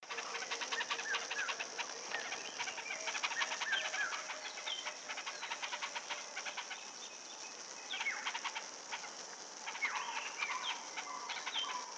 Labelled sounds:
Greater Honeyguide (Indicator indicator)
- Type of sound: call
- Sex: male
- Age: adult
- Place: Cheringoma, Sofala, Mozambique
- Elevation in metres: 280
- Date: 2019-12-15 12:00
- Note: Male bird seen sitting in a tree and making the guiding call, hoping to get someone to come and remove honey from a hive in a hole in the tree trunk. This bird did this for about half an hour or so. Slight filtering out of insect humming in this recording. Recorded in mid summer